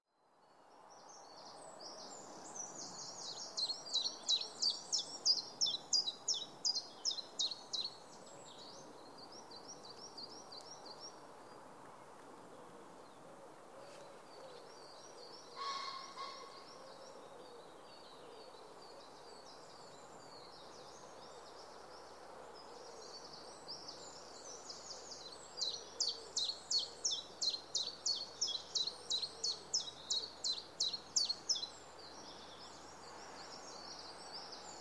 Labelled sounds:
Common Chiffchaff (Phylloscopus collybita)
- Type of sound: song
- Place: Kelling Heath, Norfolk, United Kingdom
- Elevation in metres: 30
- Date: 2017-04-04 10:00
- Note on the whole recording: Not modified. About 15ft up in Silver Birch on Heathland